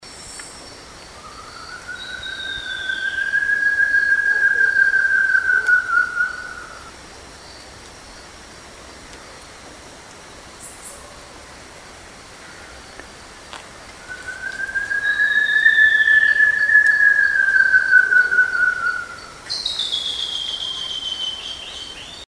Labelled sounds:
Buff-throated Woodcreeper (Xiphorhynchus guttatus)
- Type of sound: canto
- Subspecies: vicinalis
- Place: Sítio do Seu Esdras - M. Direita, Porto Velho-RO, Rondônia, Brazil
- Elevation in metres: 90
- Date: 2013-08-07
- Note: habitat:Amazônia - Terra Firme; recorder:Sony; microphone:Olimpus; volume setting:automático; weather:Ensolarado